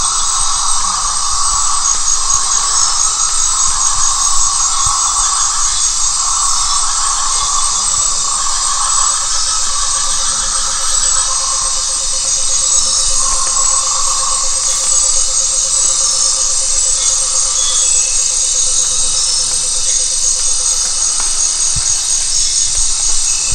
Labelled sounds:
Tawny-bellied Screech Owl (Megascops watsonii)
- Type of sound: song
- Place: Amazonas, La Pedrera, Resguardo Indígena de Camaritagua, Colombia
- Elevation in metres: 110
- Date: 2017-05-07 18:00